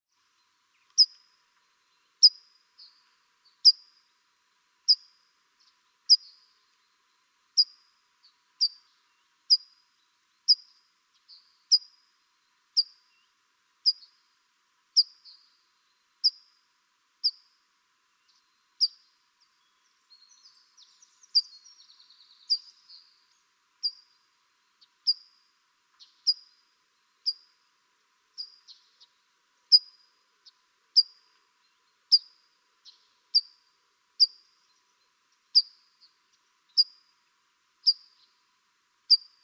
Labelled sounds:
Tree Pipit (Anthus trivialis)
- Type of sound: alarm call
- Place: Ransberg, Tibro, Västergötland, Sweden
- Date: 2008-07-28